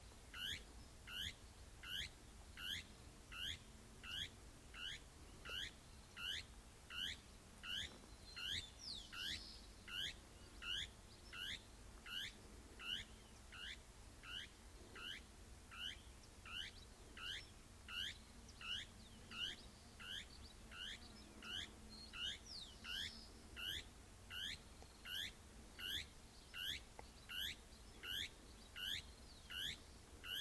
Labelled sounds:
Dusky Tapaculo (Scytalopus fuscus)
- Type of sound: song
- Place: Sector Granizo, P. N. La Campana, Chile
- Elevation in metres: 1170
- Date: 2011-11-06 9:24